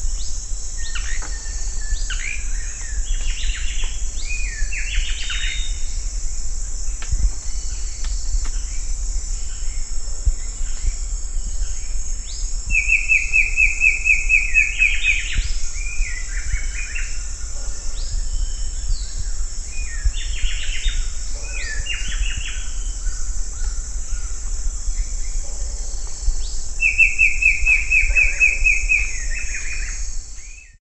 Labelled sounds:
Black-headed Antbird (Percnostola rufifrons)